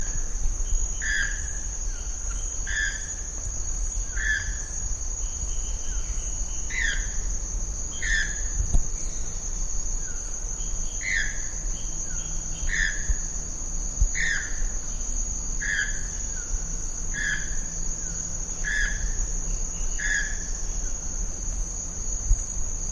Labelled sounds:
Choco Toucan (Ramphastos brevis)
- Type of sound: call
- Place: Buenaventura Reserve, El Oro, Ecuador
- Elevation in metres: 1150
- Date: 2012-05-27 15:30
- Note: incomplete